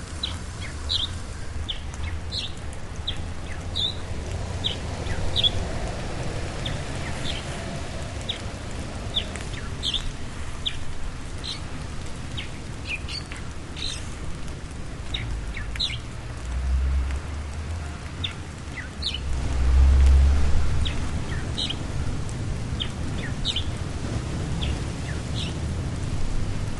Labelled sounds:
San Cristobal Mockingbird (Mimus melanotis)
- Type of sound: song